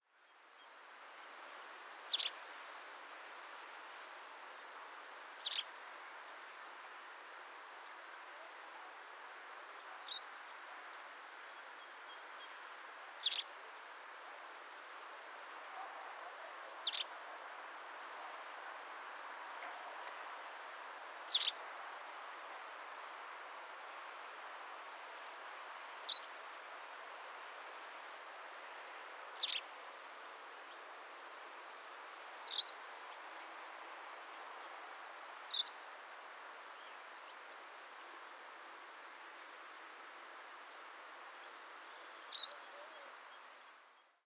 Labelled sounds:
White Wagtail (Motacilla alba)
- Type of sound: call
- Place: Tychy, Tychy, śląskie, Poland
- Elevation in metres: 260
- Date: 2020-04-01 18:50
- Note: Bird sitting on the tree. City park, high pass filter 2000 Hz, 6 dB, ZOOM H1n